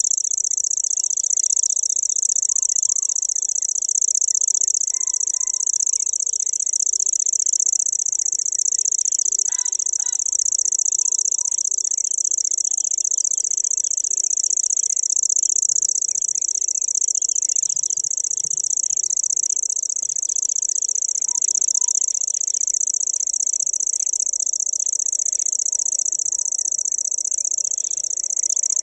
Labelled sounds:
Lanceolated Warbler (Locustella lanceolata)
- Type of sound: song